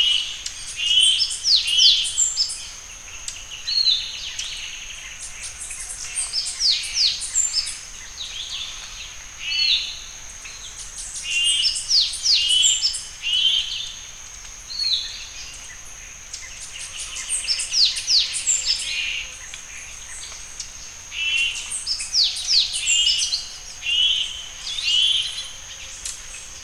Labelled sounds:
Zimmer's Flatbill (Tolmomyias assimilis)
- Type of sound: song